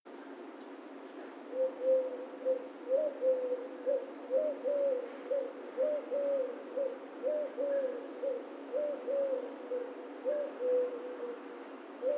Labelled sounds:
Eurasian Collared Dove (Streptopelia decaocto)
- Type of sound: song
- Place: Augsburg, Swabia, Bavaria, Germany
- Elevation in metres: 480
- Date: 2014-08-15 08:00
- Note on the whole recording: at my home